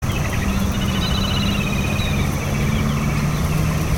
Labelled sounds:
Tricolored Grebe (Tachybaptus tricolor)
- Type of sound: song
- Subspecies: vulcanorum
- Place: Banjar, Kabupaten Buleleng, Bali, Indonesia
- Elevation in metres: 1200
- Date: 2018-10-05 09:00